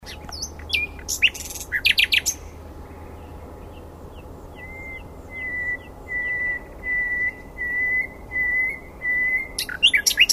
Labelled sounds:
Common Nightingale (Luscinia megarhynchos)
- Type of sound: song
- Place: Lampertheim, Hessen, Germany
- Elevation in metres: 90
- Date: 2011-04-21 00:33